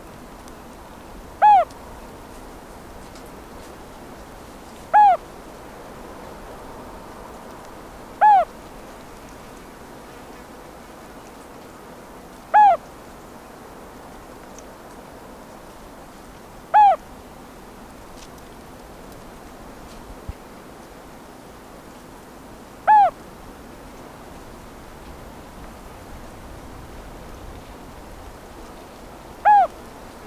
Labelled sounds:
White-faced Storm Petrel (Pelagodroma marina)
- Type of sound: song